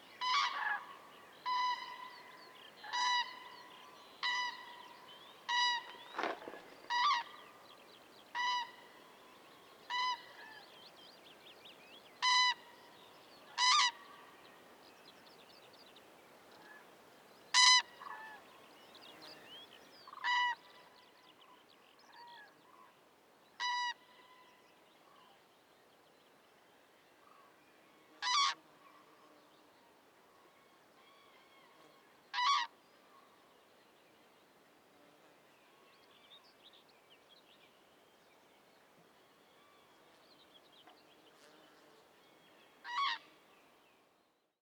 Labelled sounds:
Common Crane (Grus grus)
- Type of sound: flight call